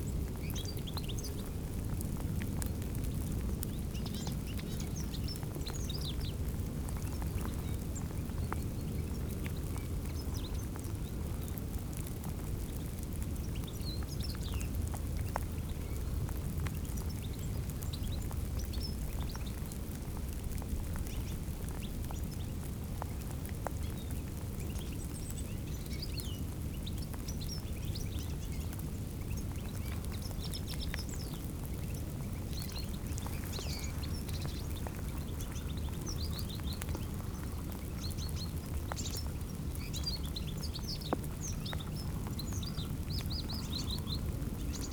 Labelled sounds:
European Goldfinch (Carduelis carduelis)
- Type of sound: call